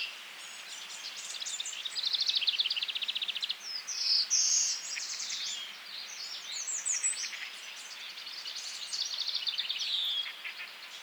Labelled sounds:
Black-throated Blue Warbler (Setophaga caerulescens)